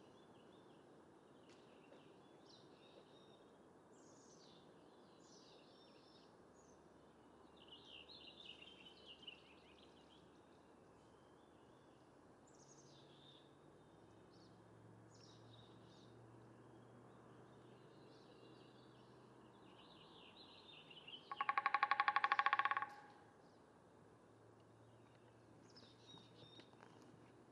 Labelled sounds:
American Three-toed Woodpecker (Picoides dorsalis)
- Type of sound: drumming